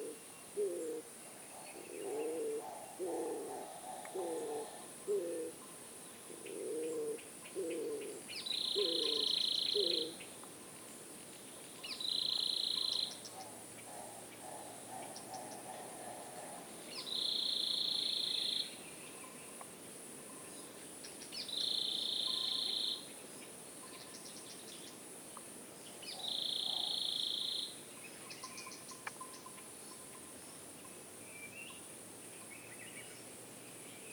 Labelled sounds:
Chestnut-throated Apalis (Apalis porphyrolaema)
- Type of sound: song